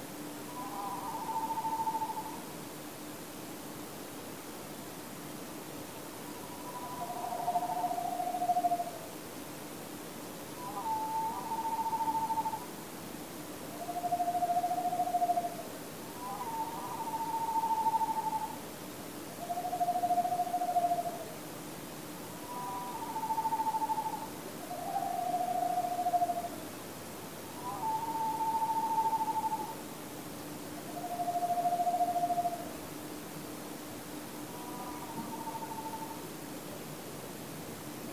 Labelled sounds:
Tawny Owl (Strix aluco)